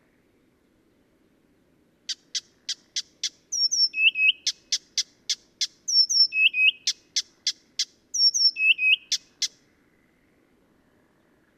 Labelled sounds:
Blyth's Reed Warbler (Acrocephalus dumetorum)
- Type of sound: song